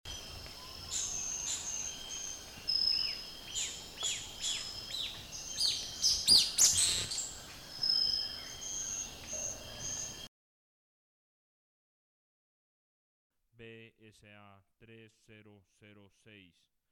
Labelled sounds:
Golden-headed Manakin (Ceratopipra erythrocephala)